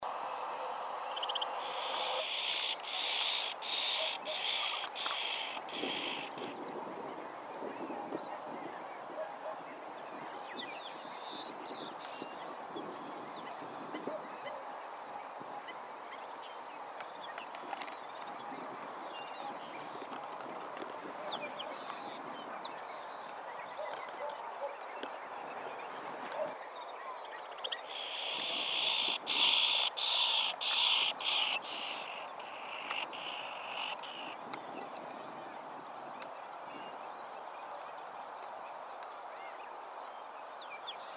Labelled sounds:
Black Rail (Laterallus jamaicensis)
- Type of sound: call, song
- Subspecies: murivagans
- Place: Ventanilla Beach, Lima dept., Peru
- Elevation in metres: 1
- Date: 2011-06-24 16:35
- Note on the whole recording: Response to playback from two birds in Scirpus-sedge marsh. First calls form Bird 1 in response to playback of song of L.j.salinasi, then song from Bird 2 also in response to same playback. Birds unseen